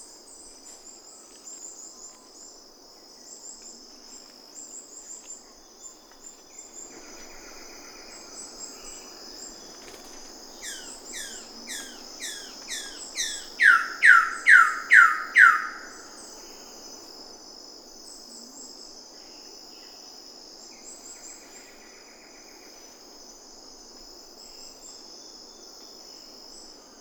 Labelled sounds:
Wilson's Bird-of-paradise (Diphyllodes respublica)
- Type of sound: song